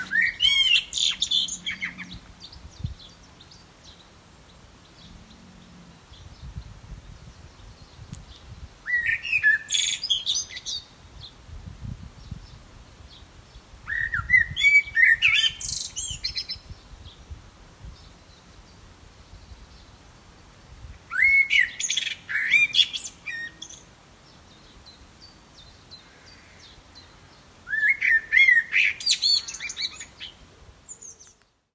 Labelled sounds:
Common Blackbird (Turdus merula)
- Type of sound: song
- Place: Great Britain (near Burley), Hampshire, England, United Kingdom
- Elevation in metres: 80
- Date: 2021-06-29 12:00